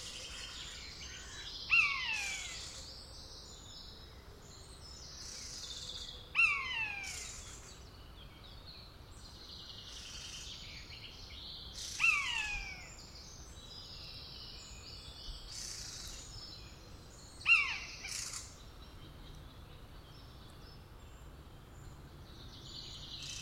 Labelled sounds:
Common Buzzard (Buteo buteo)
- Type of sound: call